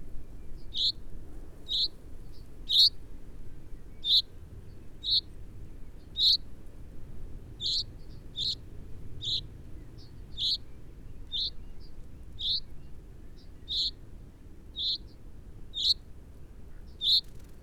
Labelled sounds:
Common Chaffinch (Fringilla coelebs)